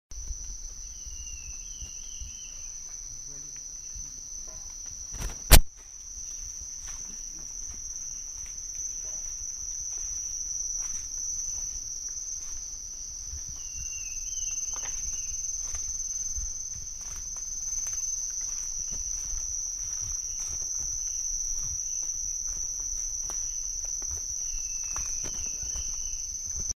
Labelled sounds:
Brown-billed Scythebill (Campylorhamphus pusillus)
- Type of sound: call?
- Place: Cuchilla del Lago, cuenca río Bonito, Corregimiento de Balboa, Unguía, Chocó, Colombia
- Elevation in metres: 1150
- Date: 2010-08-06 07:00
- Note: Pristine forest underground